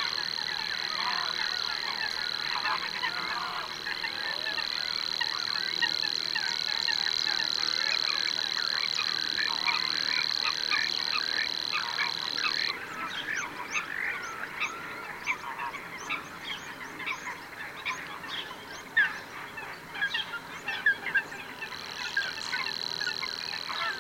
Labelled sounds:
Savi's Warbler (Locustella luscinioides)
- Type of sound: song